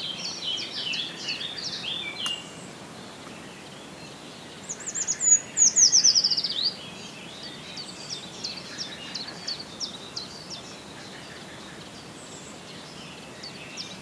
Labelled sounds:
Eurasian Treecreeper (Certhia familiaris)
- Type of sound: song